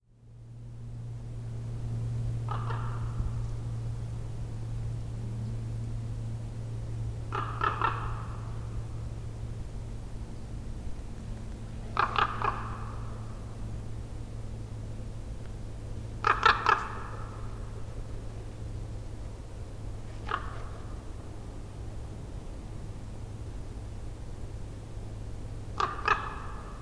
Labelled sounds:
Northern Raven (Corvus corax)
- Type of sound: alarm call, call, flight call
- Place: Naturpark Stromberg-Heuchelberg, Baden-Württemberg, Germany
- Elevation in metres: 420
- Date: 2016-01-22
- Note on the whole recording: Recording starts with a Northern Goshawk landing on a tree, right on its heels a Northern Raven. A bit later a second, then a third Raven showed up. Not exact loation due to conservation